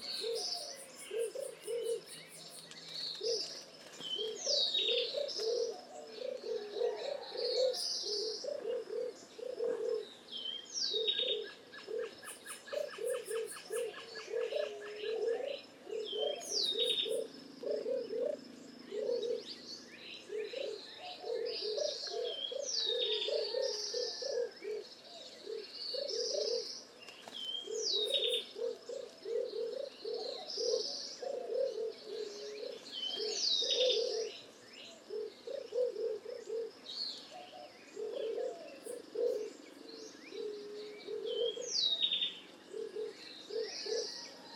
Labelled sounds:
Russet-crowned Motmot (Momotus mexicanus)